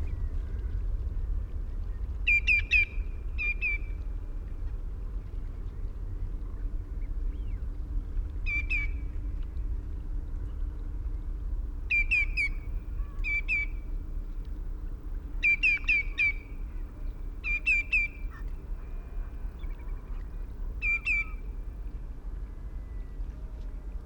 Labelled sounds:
Common Greenshank (Tringa nebularia)
- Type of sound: call